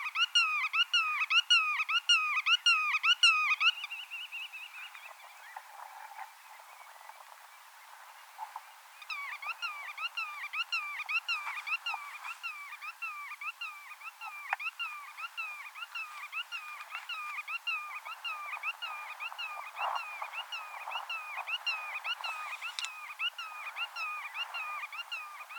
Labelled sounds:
Black-tailed Godwit (Limosa limosa)
- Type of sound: song